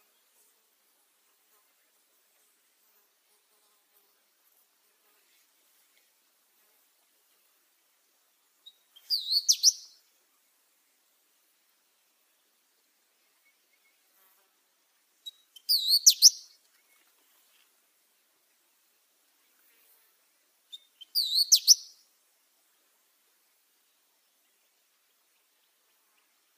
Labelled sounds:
Eastern Bristlebird (Dasyornis brachypterus)
- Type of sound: song